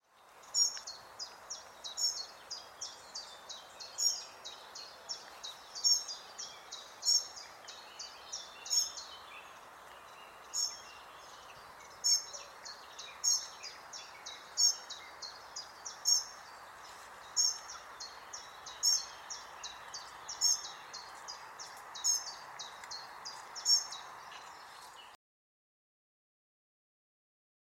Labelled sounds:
Dunnock (Prunella modularis)
- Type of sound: call
- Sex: female
- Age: adult
- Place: Genneper Parken, Eindhoven, Noord-Brabant, Netherlands
- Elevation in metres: 20
- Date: 2020-06-26 12:39